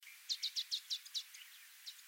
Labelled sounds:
Common Waxbill (Estrilda astrild)
- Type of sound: call
- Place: Kailua, Honolulu County, Hawaii, United States
- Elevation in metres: 0
- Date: 2014-11-23 08:30